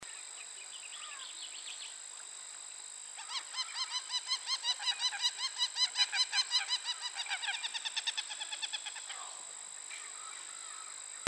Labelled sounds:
Wattled Jacana (Jacana jacana)
- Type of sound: call
- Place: Laguna Volcanes, Santa Cruz, Bolivia
- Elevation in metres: 1100
- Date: 2012-09-11 08:30
- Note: Natural calls from a flying bird as it flushed from vegetation at edge of pond